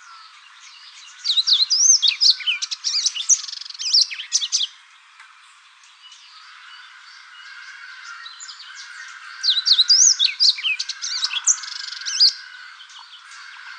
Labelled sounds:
Streaky Seedeater (Crithagra striolata)
- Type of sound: song